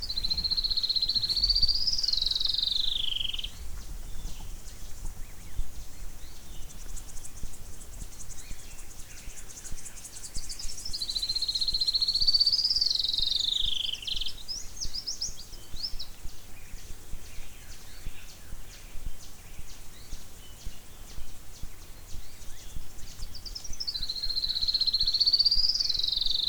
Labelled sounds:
Pale-legged Warbler (Myiothlypis signata)
- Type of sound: song
- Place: Apa-Apa, La Paz, BO, Bolivia
- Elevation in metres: 2400
- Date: 2005-12-05 05:40
- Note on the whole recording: Habitat: Cloudforest. Weather: Drizzling. Perch height: 2m. Distance to observer: 12m. Id-ed by: Voice. Sex of main vocalizer: ?. Number vocalizing: 1